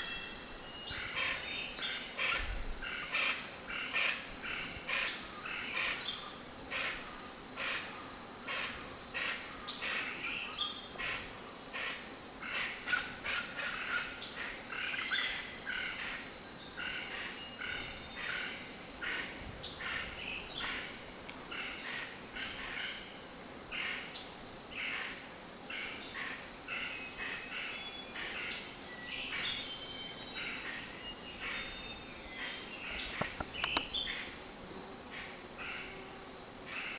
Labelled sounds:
Plain Chachalaca (Ortalis vetula)